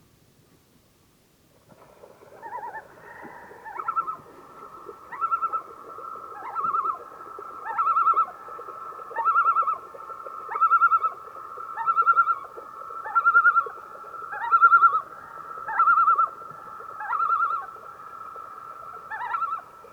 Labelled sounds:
Common Loon (Gavia immer)
- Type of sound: call, pair tremolo, pair wail calls, yodel calls
- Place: Big Bar Lake, British Columbia, Canada
- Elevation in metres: 1100
- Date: 2019-04-26 22:30
- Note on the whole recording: Recording normalized to -3 dB